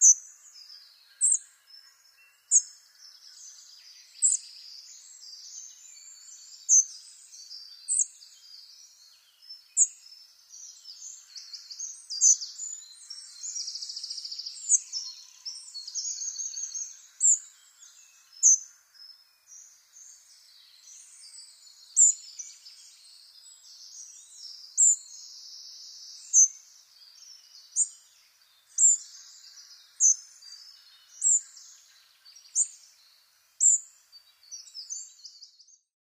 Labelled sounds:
Spotted Flycatcher (Muscicapa striata)
- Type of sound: song